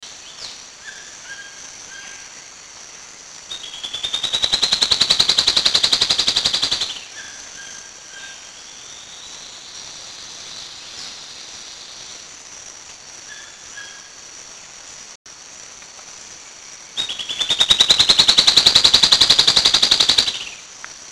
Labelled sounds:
Silvered Antbird (Sclateria naevia)
- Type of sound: song
- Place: Cano Abujene - Delta Amacuro, Venezuela
- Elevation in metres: 0
- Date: 2012-07-25
- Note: adult calling close tio the boat about 3 meters away